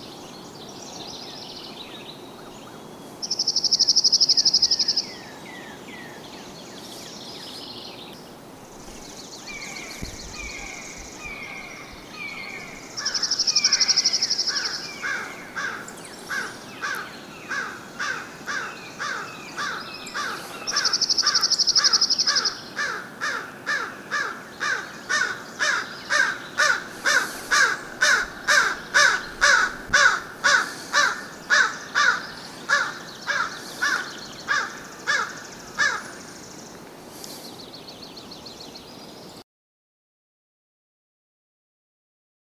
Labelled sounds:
Red-shouldered Hawk (Buteo lineatus)
- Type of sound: call